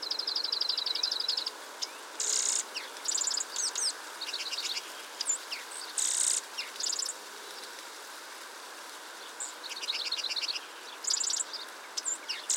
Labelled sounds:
Dark-eyed Junco (Junco hyemalis)
- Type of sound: song